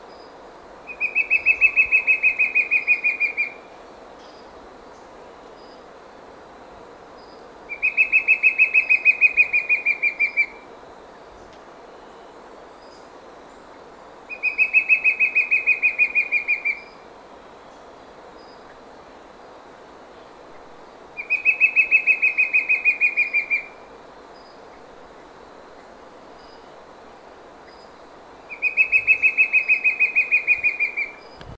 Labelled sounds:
Western Fire-eye (Pyriglena maura)
- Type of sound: song